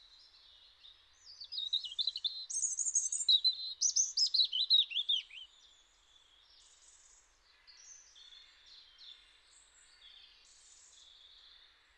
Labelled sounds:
European Robin (Erithacus rubecula)